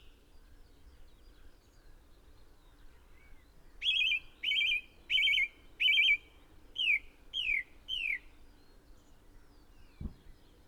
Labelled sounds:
Song Thrush (Turdus philomelos)
- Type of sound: song